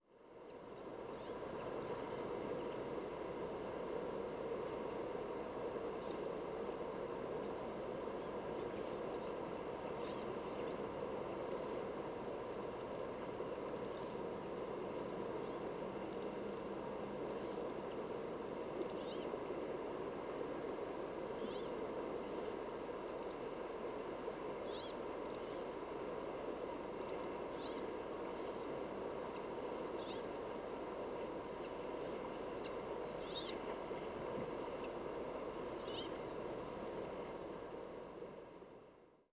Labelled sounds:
Brambling (Fringilla montifringilla)
- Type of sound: call, flight call
- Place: Landsort, Nynäshamn Municipality, Stockholms län, Sweden
- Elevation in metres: 10
- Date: 2023-10-06 07:00
- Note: Calls from diurnally migrating birds